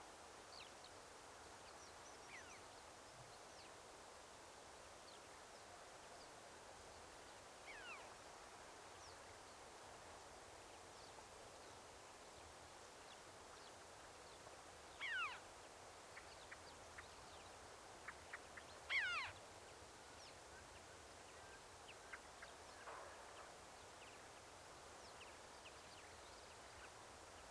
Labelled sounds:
Red-billed Chough (Pyrrhocorax pyrrhocorax)
- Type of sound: flight call
- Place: Armorique Natural Regional Park (near Ouessant), Finistère, Bretagne, France
- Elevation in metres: 30
- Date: 2018-10-30 09:00